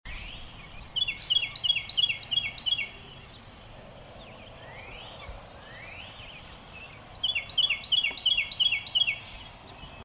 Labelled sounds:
Carolina Wren (Thryothorus ludovicianus)
- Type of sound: song
- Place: Riviera Rd, backyard, United States
- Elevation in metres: 320
- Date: 2015-03-15 07:30